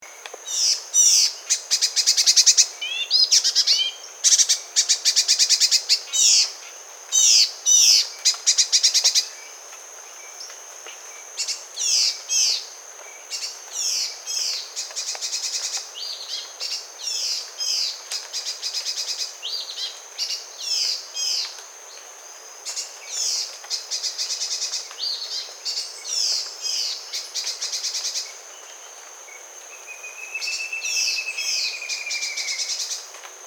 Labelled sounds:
Tawny-faced Gnatwren (Microbates cinereiventris)
- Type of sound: song
- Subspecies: cinereiventris
- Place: Trail to the Rio Mira 4 km. west of Alto Tambo, Esmeraldas, Ecuador
- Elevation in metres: 450
- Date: 2008-01-20 08:20